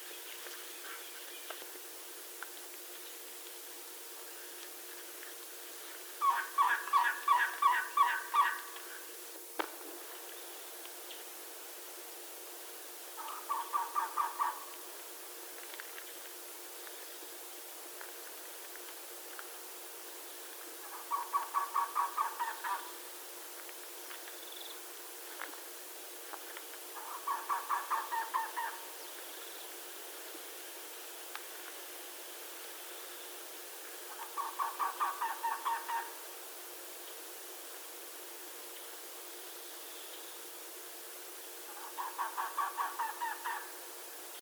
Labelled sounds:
Elegant Trogon (Trogon elegans)